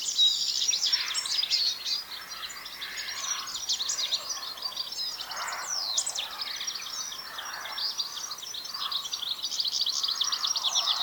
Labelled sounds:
European Goldfinch (Carduelis carduelis)
- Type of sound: song